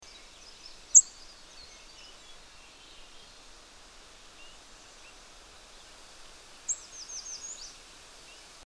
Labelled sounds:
American Redstart (Setophaga ruticilla)
- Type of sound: flight call
- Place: Moose Brook, Coos Co., New Hampshire, United States
- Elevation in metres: 630
- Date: 2011-05-26 05:10